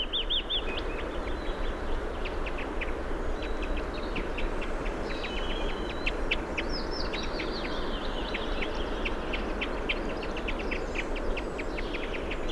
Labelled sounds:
Parrot Crossbill (Loxia pytyopsittacus)
- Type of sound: call
- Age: adult, juvenile
- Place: Romeriksåsen. Nittedal, Viken, Norway
- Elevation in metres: 380
- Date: 2020-05-17 05:27